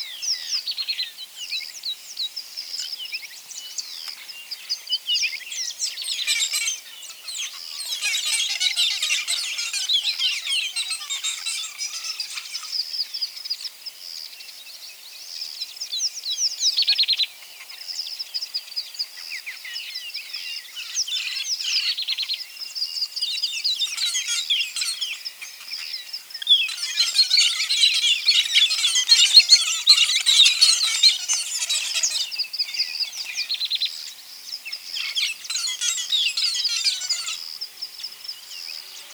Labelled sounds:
Lesser Masked Weaver (Ploceus intermedius)